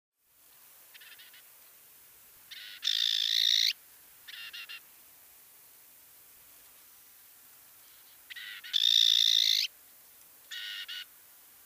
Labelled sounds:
Rock Wren (Salpinctes obsoletus)
- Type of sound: call, song
- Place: Otay Mountain, near Dulzura, San Diego County, California, United States
- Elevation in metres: 1000
- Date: 2020-07-16 08:09
- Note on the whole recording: various vocalizations from a group of three, not sure of the ages